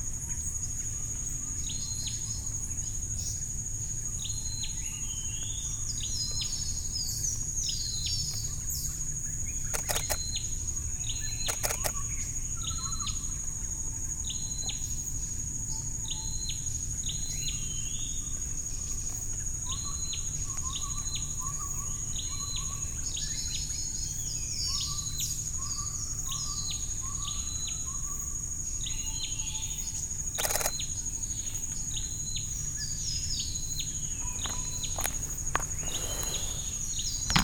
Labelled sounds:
Dark-necked Tailorbird (Orthotomus atrogularis)
- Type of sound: song